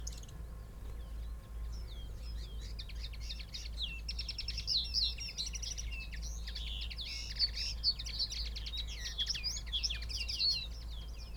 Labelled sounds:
Common Linnet (Linaria cannabina)
- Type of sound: song
- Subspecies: cannabina
- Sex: male
- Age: adult
- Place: Ryedale District (near West Lutton), North Yorkshire, England, United Kingdom
- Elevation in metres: 90
- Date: 2021-04-10 08:14
- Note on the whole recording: Linnet song ... dpa 4060s clipped to bag to Zoom H5 ... unedited unattended recording ... background noise